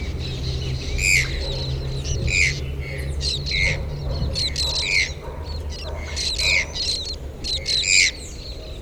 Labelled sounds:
Channel-billed Toucan (Ramphastos vitellinus)
- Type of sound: song
- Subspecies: ariel
- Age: adult
- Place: Tijuca, Teresópolis, Rio de Janeiro, Brazil
- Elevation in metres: 900
- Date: 2021-04-22 08:10